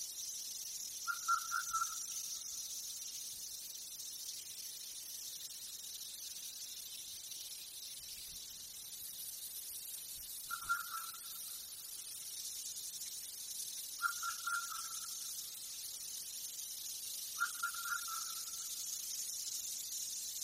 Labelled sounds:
Indian Cuckoo (Cuculus micropterus)
- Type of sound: song
- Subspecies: concretus
- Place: Borneo Rainforest Lodge, Danum Valley, Sabah, Borneo, Malaysia
- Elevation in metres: 170
- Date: 2015-04-15 15:30